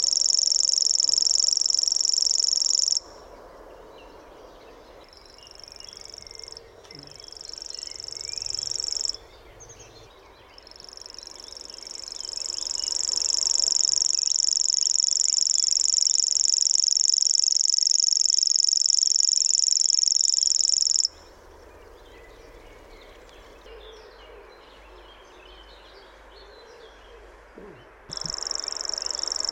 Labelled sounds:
Common Grasshopper Warbler (Locustella naevia)
- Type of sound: song
- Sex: male
- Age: adult
- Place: Karlshamn, Karlshamn Municipality, Blekinge County, Sweden
- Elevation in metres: 0
- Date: 2022-06-20 07:45